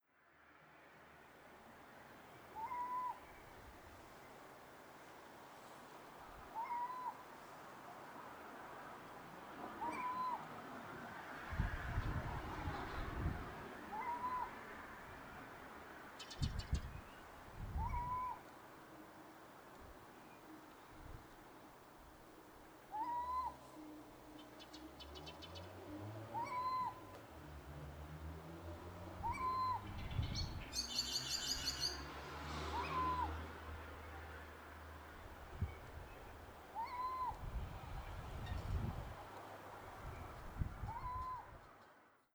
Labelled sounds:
Little Owl (Athene noctua)
- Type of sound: call
- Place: Castel di Lama Piattoni, AP, Italy
- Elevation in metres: 190
- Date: 2020-03-04 18:30